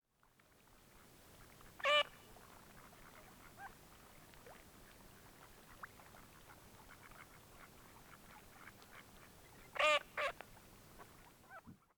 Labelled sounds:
Eurasian Teal (Anas crecca)
- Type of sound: call
- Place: Gmina Krzywiń (near Krzywiń), Powiat kościański, Wielkopolskie, Poland
- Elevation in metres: 70
- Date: 2021-08-12 03:01